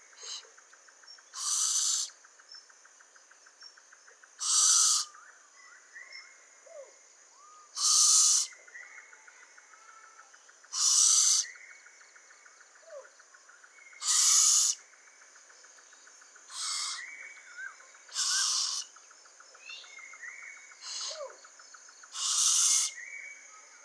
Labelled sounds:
Collared Scops Owl (Otus lettia)
- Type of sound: call